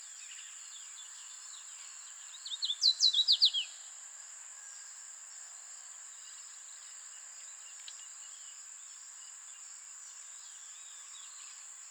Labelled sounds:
Mangrove Warbler (Setophaga petechia)
- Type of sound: song
- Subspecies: oraria
- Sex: male
- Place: Puerto Ceiba, Paraíso, Tabasco, Mexico
- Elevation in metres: 0
- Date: 2023-06-17 05:52